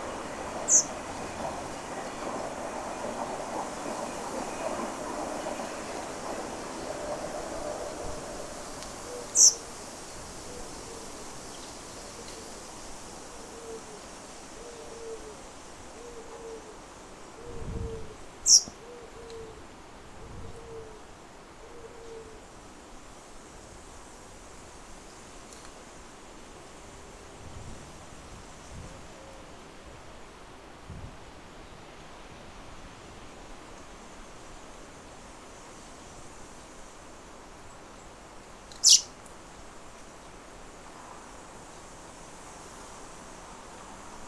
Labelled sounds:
Common Blackbird (Turdus merula)